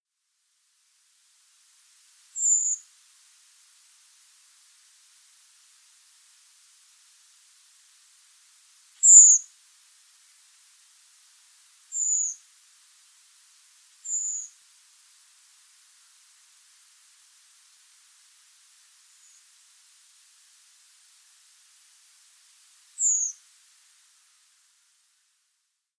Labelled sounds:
Redwing (Turdus iliacus)
- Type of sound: flight call
- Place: Arnhem, Arnhem, Gelderland, Netherlands
- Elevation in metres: 10
- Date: 2017-10-06 20:47